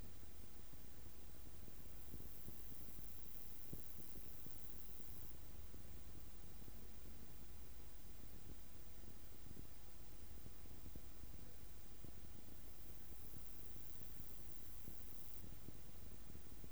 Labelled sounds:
Whitish Meadow Katydid (Conocephalus albescens)
- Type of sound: calling song
- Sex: male
- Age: adult
- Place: New South Wales, Sydney, Australia
- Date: 1983-01-17
- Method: studio recording
- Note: Filename: coal8213_125.wav; light: position-detection lamp?; recorder: Racal; microphone: B&K 1/2 (oder 1/4?); tape no.: R82-5; freisitzend; Mikroentfernung 5 cm